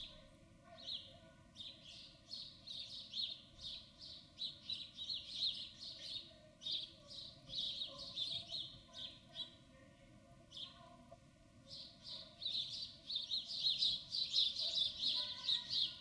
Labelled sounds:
House Sparrow (Passer domesticus)